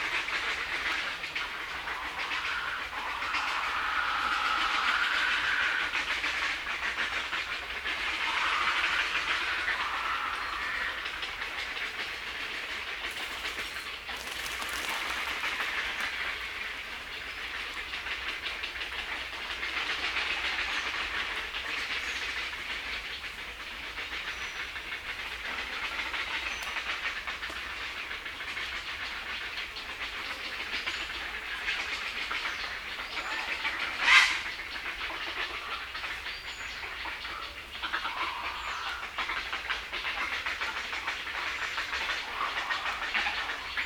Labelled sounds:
Grey Heron (Ardea cinerea)